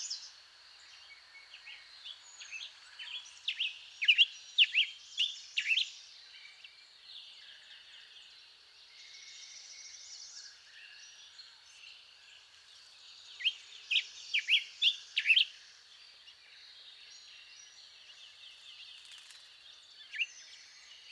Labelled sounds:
Hepatic Tanager (Piranga hepatica)
- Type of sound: song
- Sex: male
- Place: San Pablo Etla, Oaxaca, Mexico
- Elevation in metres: 1700
- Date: 2021-06-04 08:00